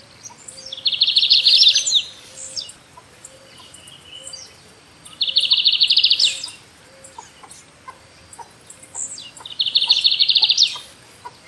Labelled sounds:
Lined Seedeater (Sporophila lineola)
- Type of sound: song
- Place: Goiânia Goiás, Haras Porto Novo., Brazil
- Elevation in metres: 850
- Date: 2020-03-10 8:21